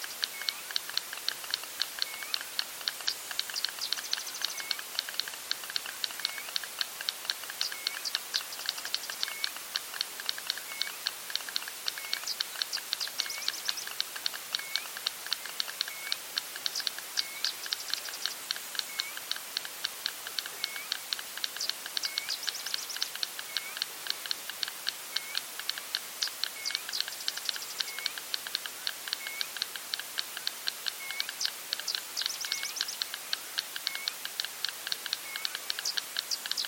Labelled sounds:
Yellow Rail (Coturnicops noveboracensis)
- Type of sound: clicking